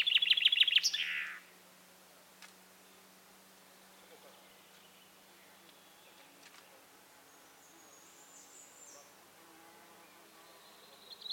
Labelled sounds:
Common Chaffinch (Fringilla coelebs)
- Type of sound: song